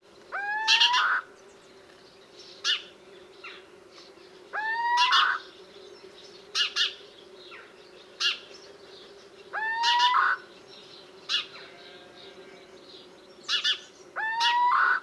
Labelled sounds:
Little Owl (Athene noctua)
- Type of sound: song
- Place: Broomley, Northumberland, United Kingdom
- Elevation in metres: 90
- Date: 2013-07-08 06:12